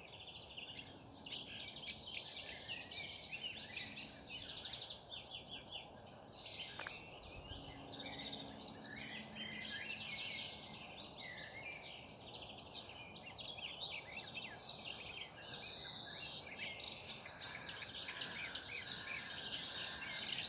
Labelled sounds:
Marsh Warbler (Acrocephalus palustris)
- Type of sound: song